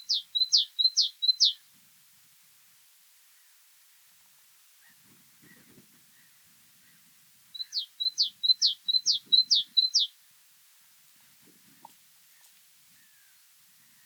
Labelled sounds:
Great Tit (Parus major)
- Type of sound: song